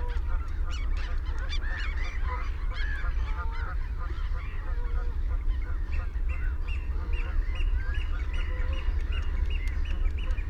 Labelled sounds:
Black-headed Gull (Chroicocephalus ridibundus)